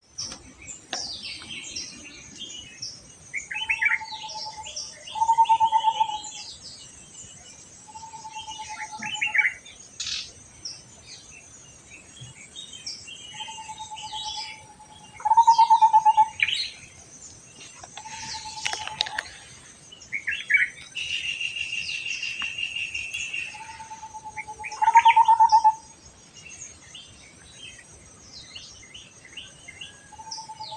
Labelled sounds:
Indian Scimitar Babbler (Pomatorhinus horsfieldii)
- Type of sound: call
- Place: Bengaluru, Bangalore Urban, Karnataka, India
- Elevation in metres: 850
- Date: 2021-04-12 07:30
- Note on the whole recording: Flock of birds following the water stream which is covered by think tree conopy